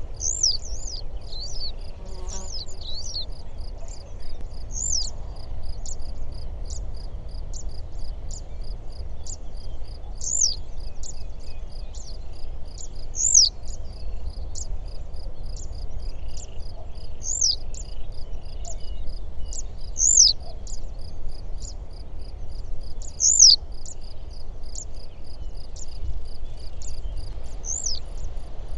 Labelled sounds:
Western Yellow Wagtail (Motacilla flava)